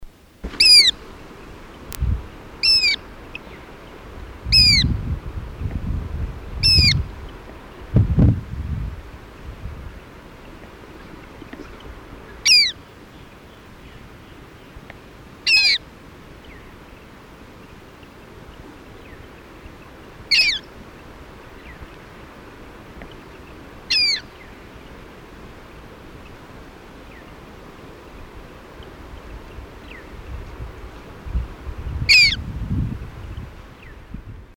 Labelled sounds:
Stout-billed Cinclodes (Cinclodes excelsior)
- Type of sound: call
- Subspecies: excelsior
- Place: Carchi: Quebrada de Potrerillos, pass on Maldonado road, Ecuador
- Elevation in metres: 4000
- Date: 1991-11-22 09:40